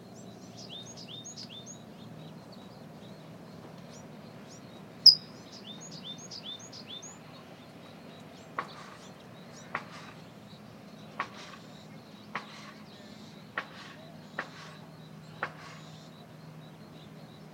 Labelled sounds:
California Towhee (Melozone crissalis)
- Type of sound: call